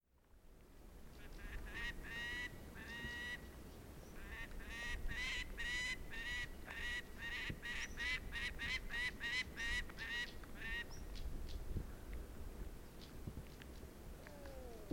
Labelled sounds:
Peregrine Falcon (Falco peregrinus)
- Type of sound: call
- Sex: male
- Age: adult
- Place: Dunfanaghy, Ireland
- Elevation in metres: 10
- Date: 2020-07-23 12:00
- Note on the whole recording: Rather throaty calls of adult male bird with fledged juvenile nearby as well. Also European Stonechat calling nearby. Location is approximate, not precise